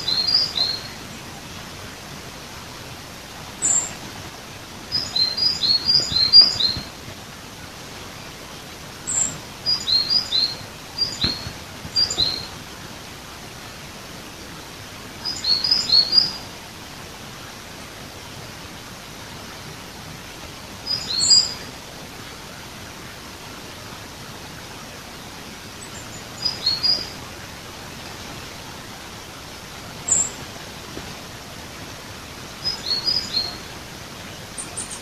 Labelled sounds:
Coal Tit (Periparus ater)
- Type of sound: song